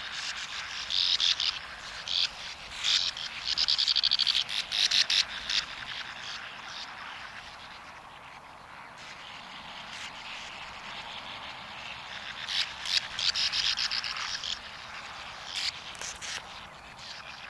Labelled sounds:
Sand Martin (Riparia riparia)